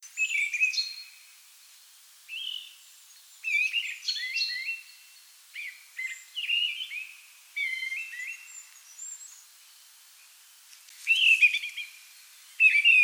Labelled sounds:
Mistle Thrush (Turdus viscivorus)
- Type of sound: song
- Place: Hagenheimer Wald near Hofstetten, Landsberg /Lech, Oberbayern, Bayern, Germany
- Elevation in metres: 700
- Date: 2011-03-12 09:25
- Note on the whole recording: Though the Mistle Thrush Düdüdü was there, I took no recordings in 2010, because I had an accident in spring. This Thrush from 2011 experiments with very fine echo-effects and a special warbling (in 0:42). Look at XC349574. → XC187615 and the following recordings from XC349567 to XC349591